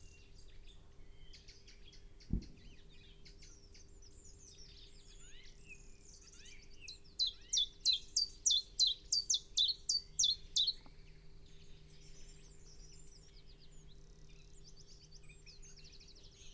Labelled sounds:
Common Chiffchaff (Phylloscopus collybita)
- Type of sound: song